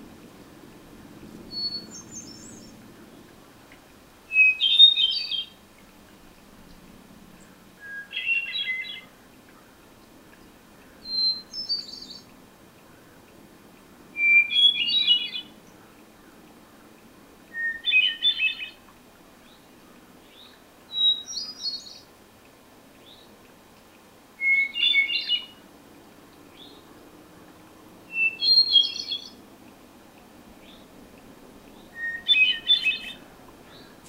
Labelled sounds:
Hermit Thrush (Catharus guttatus)
- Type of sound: song